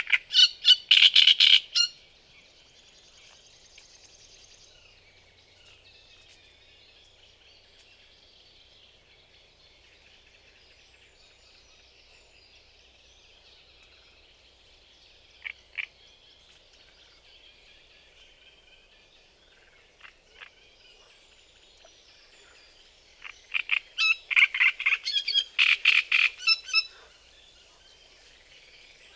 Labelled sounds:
Great Reed Warbler (Acrocephalus arundinaceus)
- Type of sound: song